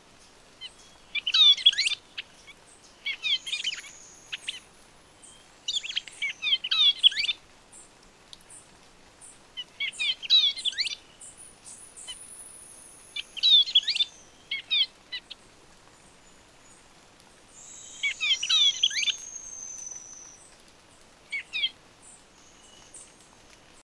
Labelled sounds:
Chestnut-breasted Chlorophonia (Chlorophonia pyrrhophrys)
- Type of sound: song